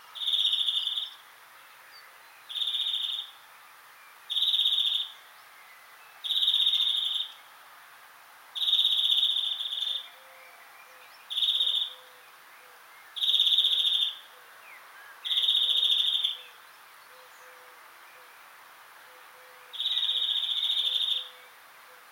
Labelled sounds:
European Greenfinch (Chloris chloris)
- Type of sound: call